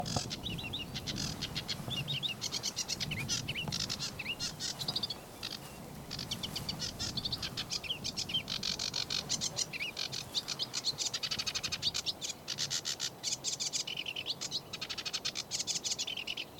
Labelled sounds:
Sedge Warbler (Acrocephalus schoenobaenus)
- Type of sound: song
- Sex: male
- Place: Décines-Charpieu, Rhône, Auvergne-Rhône-Alpes, France
- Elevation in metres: 180
- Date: 2021-04-16 08:00